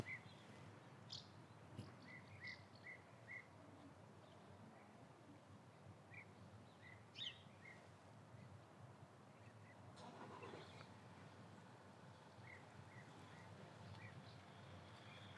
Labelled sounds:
European Bee-eater (Merops apiaster)
- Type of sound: call
- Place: Bobingen / Schwettinger -in Bayern, Germany
- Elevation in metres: 516
- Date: 2022-09-02